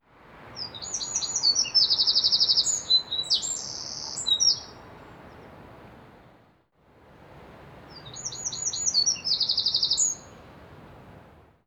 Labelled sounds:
Eurasian Wren (Troglodytes troglodytes)
- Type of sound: song
- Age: adult
- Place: Amsterdam, Amsterdam, Noord-Holland, Netherlands
- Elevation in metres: 0
- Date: 2019-04-20 10:37